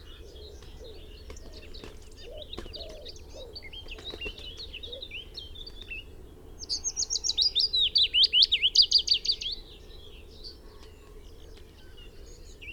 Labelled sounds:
Willow Warbler (Phylloscopus trochilus)
- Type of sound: song